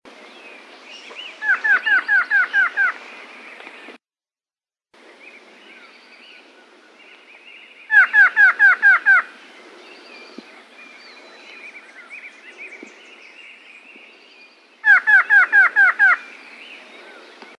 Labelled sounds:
Variable Antshrike (Thamnophilus caerulescens)
- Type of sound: song
- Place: Pindobas IV, Conceicao do Castelo-ES, Espírito Santo, Brazil
- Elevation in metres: 1100
- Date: 2004-09-06 00:00